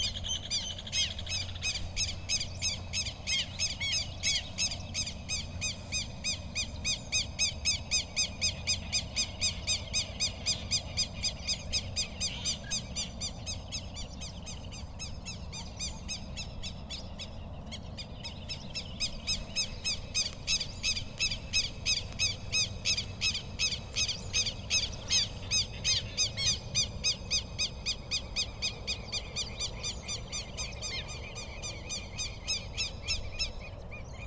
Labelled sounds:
Southern Lapwing (Vanellus chilensis)
- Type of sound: alarm call
- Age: adult
- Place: Quitéria, Rio Grande, Rio Grande do Sul, Brazil
- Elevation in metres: 0
- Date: 2021-10-25 06:18